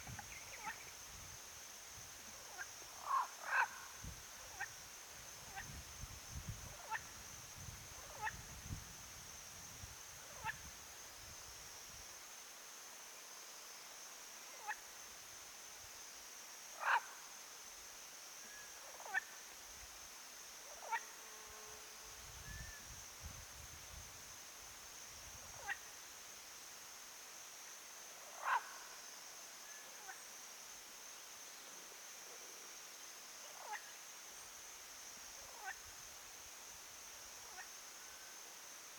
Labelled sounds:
Yellow-crowned Amazon (Amazona ochrocephala)
- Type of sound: call, dawn song
- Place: Est Parraga, Yacuma, Beni Department, Bolivia
- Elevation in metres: 150
- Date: 2022-04-17 06:48